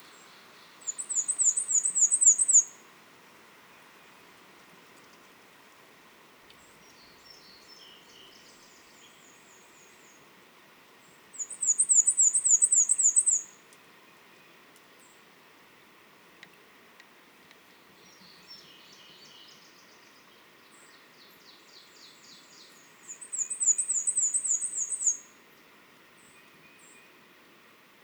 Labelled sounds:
Black-and-white Warbler (Mniotilta varia)
- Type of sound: song